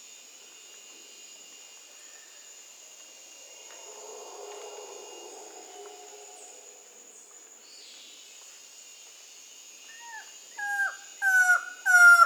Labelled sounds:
Slaty-backed Forest Falcon (Micrastur mirandollei)
- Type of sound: song